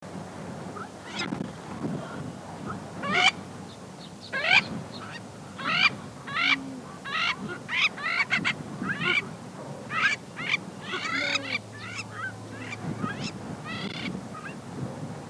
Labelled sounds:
Crowned Lapwing (Vanellus coronatus)
- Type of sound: call
- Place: Benfontijn Gamereserve, Lejweleputswa, Free State, South Africa
- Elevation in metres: 1200
- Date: 2013-02-09